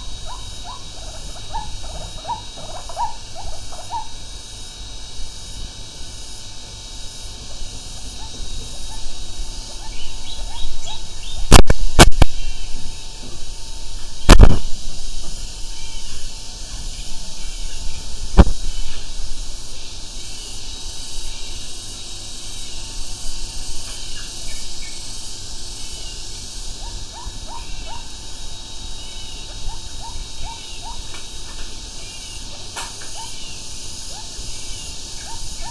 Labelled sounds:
White-breasted Waterhen (Amaurornis phoenicurus)
- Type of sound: song